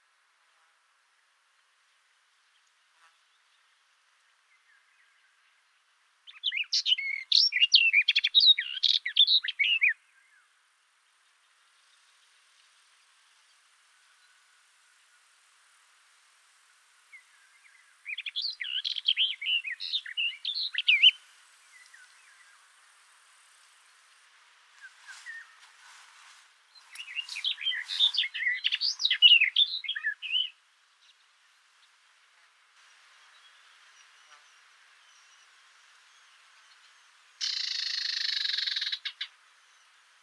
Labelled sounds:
Barred Warbler (Curruca nisoria)